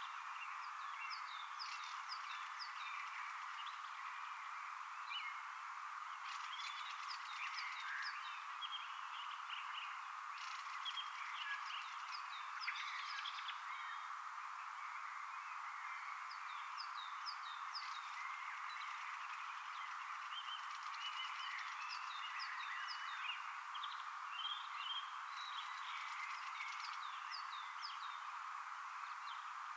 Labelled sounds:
Mistle Thrush (Turdus viscivorus)